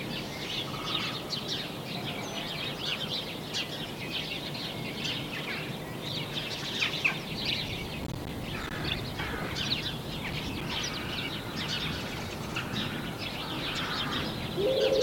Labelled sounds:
Common Wood Pigeon (Columba palumbus)
- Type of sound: song
- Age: adult
- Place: Rodersdorf, Switzerland
- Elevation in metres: 380
- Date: 2023-02-19 08:45